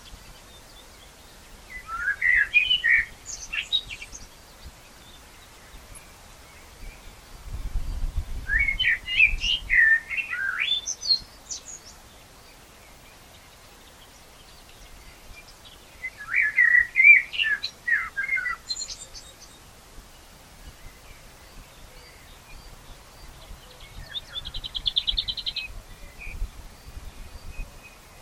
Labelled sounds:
Common Blackbird (Turdus merula)
- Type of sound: song